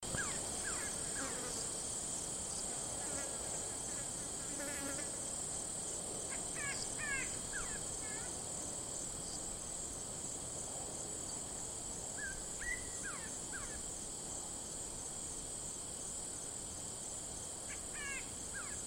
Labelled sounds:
Yellow-bellied Greenbul (Chlorocichla flaviventris)
- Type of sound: song
- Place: Hwange, Matabeleland North, Zimbabwe
- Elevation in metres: 950
- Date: 2014-11-16 17:30